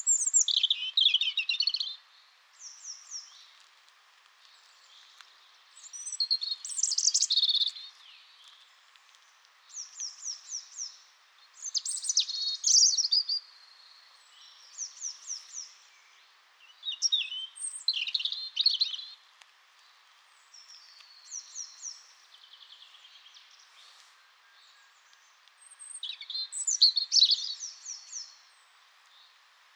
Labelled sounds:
European Robin (Erithacus rubecula)
- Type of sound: song